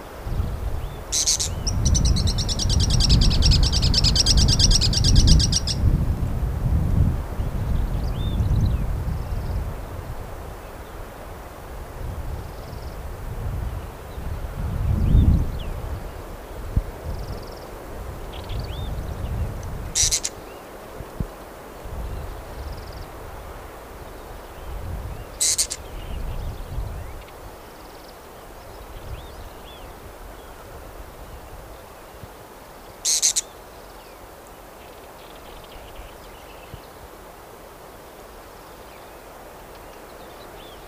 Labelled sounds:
Plain-mantled Tit-Spinetail (Leptasthenura aegithaloides)